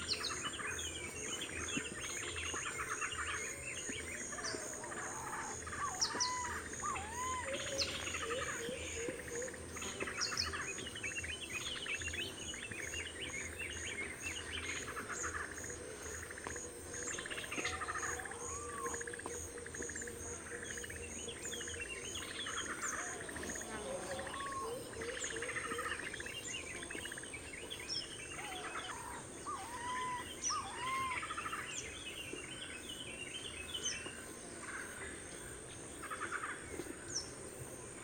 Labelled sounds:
White-crested Hornbill (Horizocerus albocristatus)
- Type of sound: song